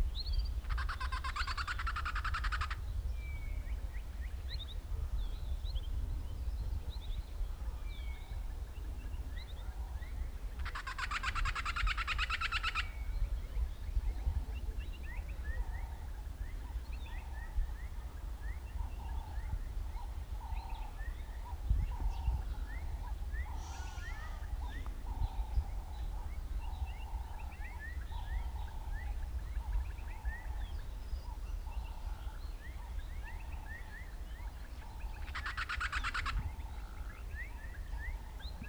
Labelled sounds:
Red-throated Wryneck (Jynx ruficollis)
- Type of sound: song